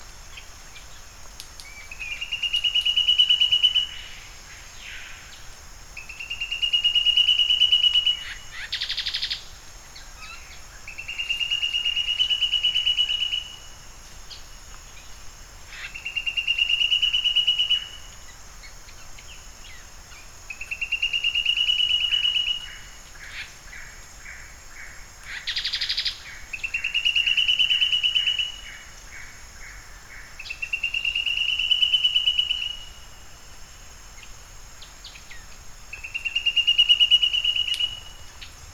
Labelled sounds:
Trilling Gnatwren (Ramphocaenus melanurus)
- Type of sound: song
- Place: Carajás, Aguas Claras area, Pará, Brazil
- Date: 2005-01-13 08:00
- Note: ID certainty 100%. (Archiv. tape 353 side A track 30 seq. A)